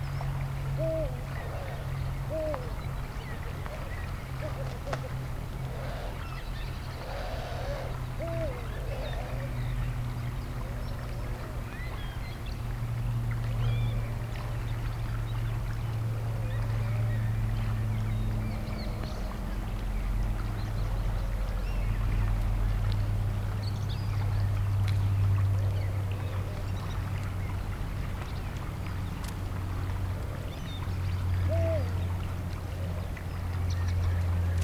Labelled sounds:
Eurasian Eagle-Owl (Bubo bubo)